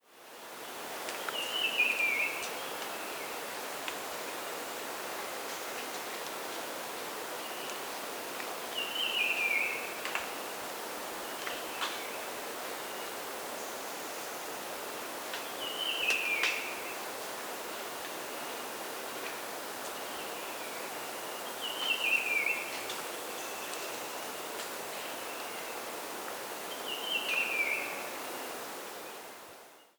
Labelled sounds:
Black-billed Peppershrike (Cyclarhis nigrirostris)
- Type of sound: song
- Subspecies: nigrirostris
- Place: Cabañas San Isidro, Cosanga, Napo, Ecuador
- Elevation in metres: 2100
- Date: 2015-02-26 11:00